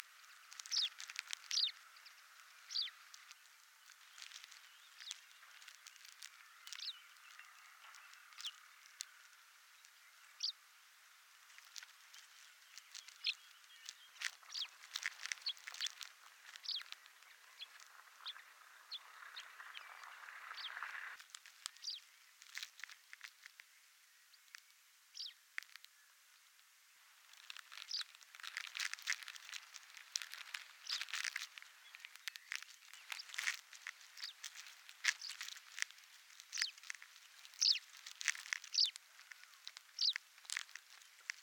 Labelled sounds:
Tawny Pipit (Anthus campestris)
- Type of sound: flight call
- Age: adult
- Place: Albussac, Corrèze, Nouvelle-Aquitaine, France
- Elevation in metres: 500
- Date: 2021-04-14 09:30
- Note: Compile de plusieurs séquences de cris en vol dont cris de contact Oiseau en halte